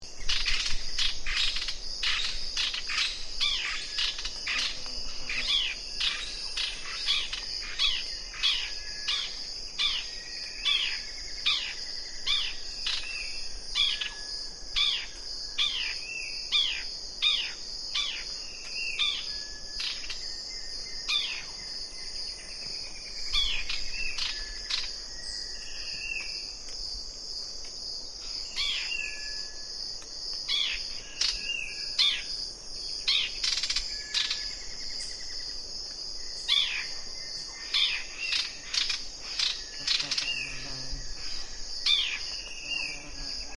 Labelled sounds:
Moustached Wren (Pheugopedius genibarbis)
- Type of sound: call
- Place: Manu Learning Center, Madre de Dios, Peru
- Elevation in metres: 500
- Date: 2011-06-22 06:11
- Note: scolds and sneers